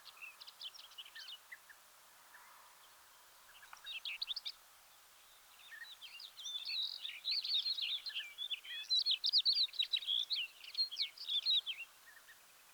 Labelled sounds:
Crested Lark (Galerida cristata)
- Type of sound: song